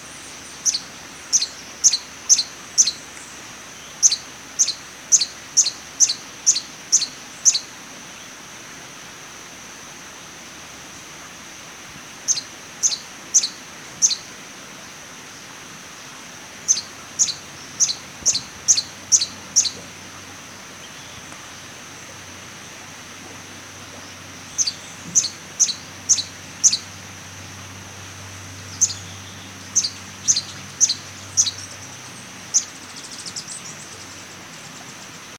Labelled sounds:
Brown Violetear (Colibri delphinae)
- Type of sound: song